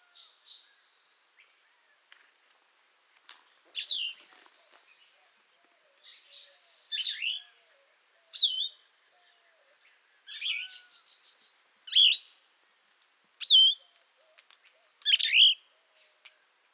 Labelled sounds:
Cassin's Vireo (Vireo cassinii)
- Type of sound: song